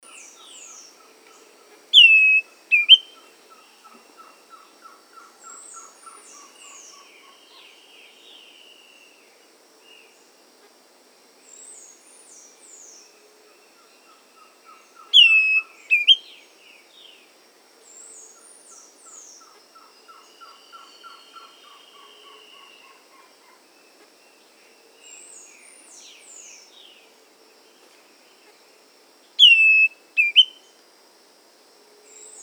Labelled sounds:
Greenish Schiffornis (Schiffornis virescens)
- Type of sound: song
- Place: Fazenda Colorado, Londrina - PR, Brazil
- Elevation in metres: 500
- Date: 2014-10-16 09:22